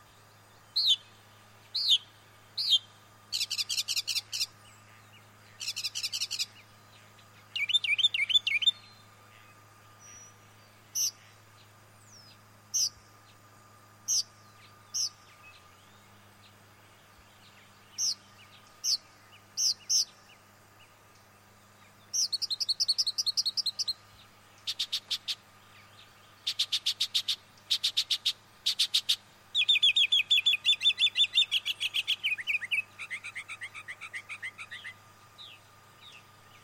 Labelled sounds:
Northern Mockingbird (Mimus polyglottos)